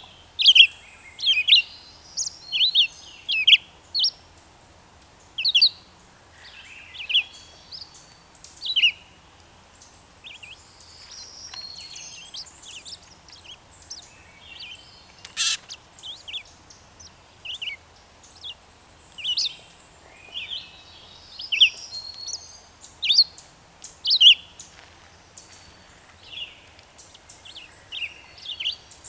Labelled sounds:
Red-eyed Vireo (Vireo olivaceus)
- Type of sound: song